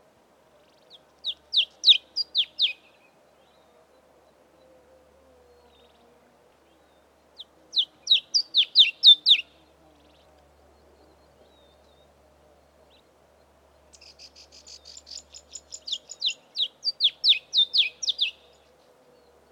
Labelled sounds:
Cape Bunting (Emberiza capensis)
- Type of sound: song
- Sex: male
- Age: adult
- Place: Makana Local Municipality (near Riebeek East), Western District, Eastern Cape, South Africa
- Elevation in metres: 500
- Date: 2021-02-07 09:30
- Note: Bird singing from the top of a small tree in the middle of summer